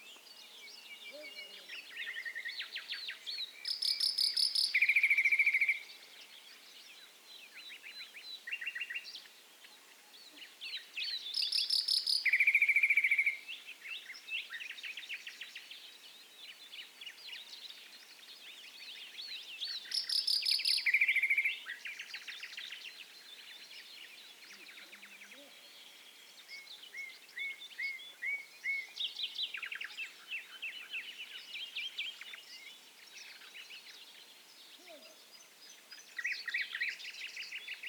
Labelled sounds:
Common Nightingale (Luscinia megarhynchos)
- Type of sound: song